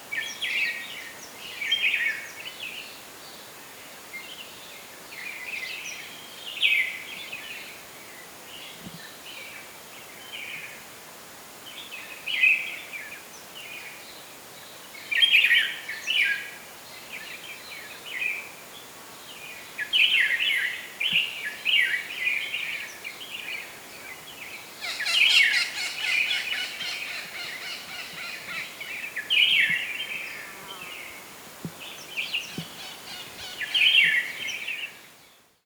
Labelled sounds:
Echo Parakeet (Psittacula eques)